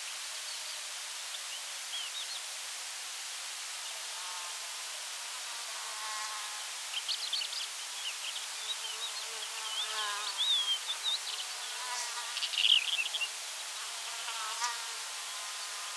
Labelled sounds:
Western Black-eared Wheatear (Oenanthe hispanica)